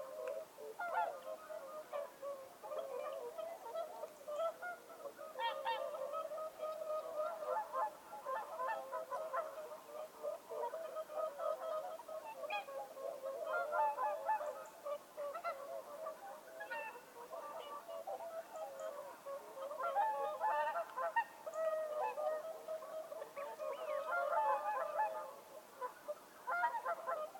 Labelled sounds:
Whooper Swan (Cygnus cygnus)